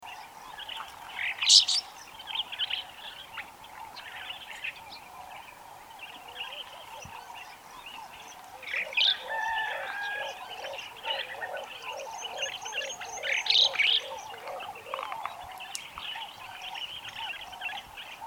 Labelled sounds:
Yellow-vented Eremomela (Eremomela flavicrissalis)
- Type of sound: call
- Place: Melka Ghuba, Oromia, Ethiopia
- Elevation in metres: 750
- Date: 2015-12-20